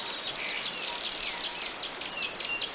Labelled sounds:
Sichuan Leaf Warbler (Phylloscopus forresti)
- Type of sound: song
- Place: Baxi Forest, Sichuan Sheng, China
- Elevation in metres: 3000
- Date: 2015-06-01 08:30